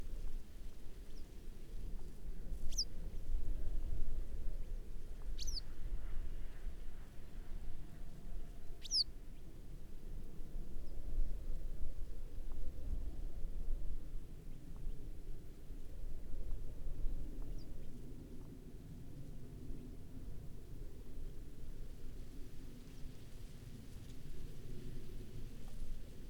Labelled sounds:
Western Yellow Wagtail (Motacilla flava)
- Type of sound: call, flight call
- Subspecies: flavissima
- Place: Ryedale District (near West Lutton), North Yorkshire, England, United Kingdom
- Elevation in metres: 110
- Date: 2020-07-29 06:22